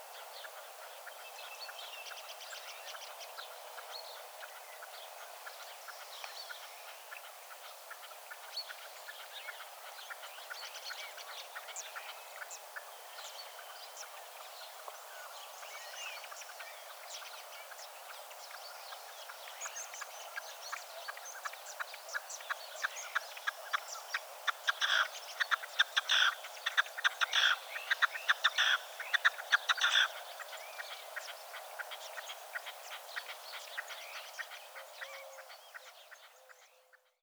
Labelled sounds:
Red-legged Partridge (Alectoris rufa)
- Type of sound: song